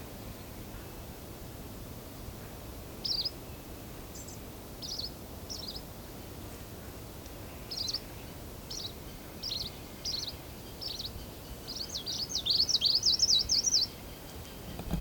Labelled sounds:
Two-barred Warbler (Phylloscopus plumbeitarsus)
- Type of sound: song